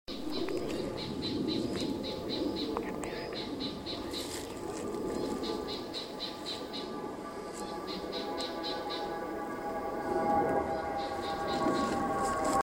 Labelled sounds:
White-faced Robin (Tregellasia leucops)
- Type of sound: alarm call
- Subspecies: albifacies
- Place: Gare's lookout Trail, Varirata NP, Central Province, Papua New Guinea
- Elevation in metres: 750
- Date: 2014-06-25 09:30
- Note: Unfortunately only in mono due to a malfunction, race presumably albifacies here